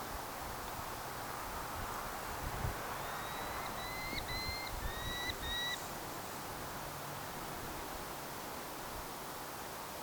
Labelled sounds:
Merlin (Falco columbarius)
- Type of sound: call
- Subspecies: richardsonii
- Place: Forest Vale Cementery, Helena, Lewis and Clark County, Montana, United States
- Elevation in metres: 1100
- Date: 2017-04-28 17:31